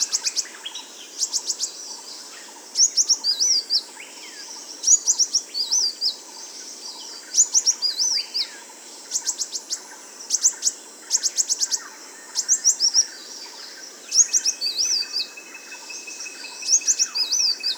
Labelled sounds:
Ruby-cheeked Sunbird (Chalcoparia singalensis)
- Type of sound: song